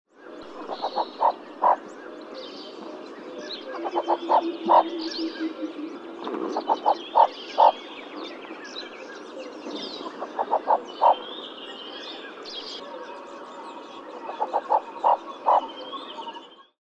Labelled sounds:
Ross's Turaco (Tauraco rossae)
- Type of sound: song
- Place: Kawambwa area, Luapula province, Zambia
- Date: 2016-09-17 07:00